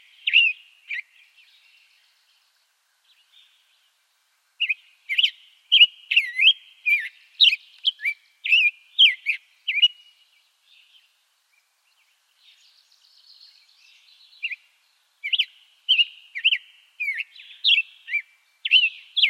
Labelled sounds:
Hepatic Tanager (Piranga hepatica)
- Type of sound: song